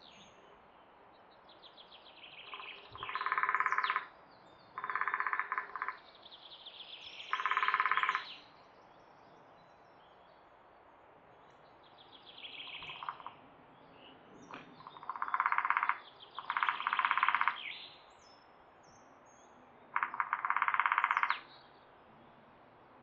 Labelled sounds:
Lesser Spotted Woodpecker (Dryobates minor)
- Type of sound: drumming